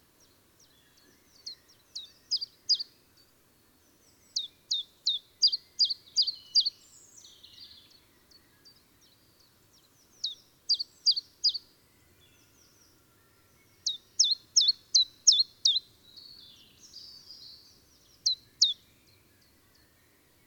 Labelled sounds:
Common Chiffchaff (Phylloscopus collybita)
- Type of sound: song